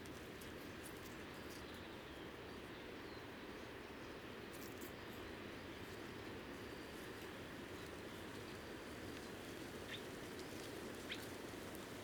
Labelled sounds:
Eurasian Reed Warbler (Acrocephalus scirpaceus)
- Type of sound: song